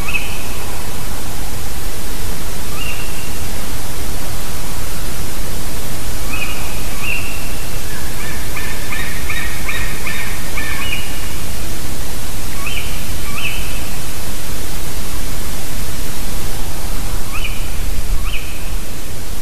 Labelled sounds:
White-tailed Eagle (Haliaeetus albicilla)